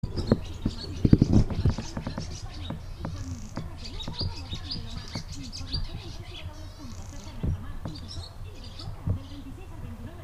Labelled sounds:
Barn Swallow (Hirundo rustica)
- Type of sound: song
- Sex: male
- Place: viveros del sur, san jerónimo, sevilla, andalucía, Spain
- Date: 2014-03-18
- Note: Part of the song. Exterior of a great comercial greenhouse. Parte del canto del macho. Esteriores de un gran vivero comercial